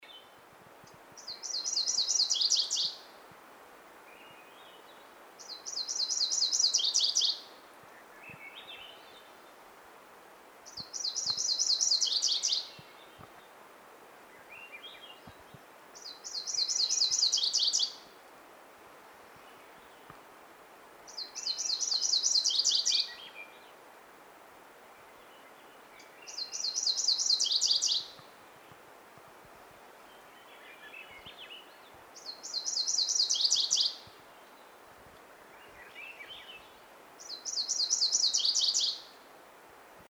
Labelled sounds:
MacGillivray's Warbler (Geothlypis tolmiei)
- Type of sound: song
- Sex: male
- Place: Bush Arm, Kinbasket Lake, Columbia-Shuswap, British Columbia, Canada
- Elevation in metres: 750
- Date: 2017-06-21 18:30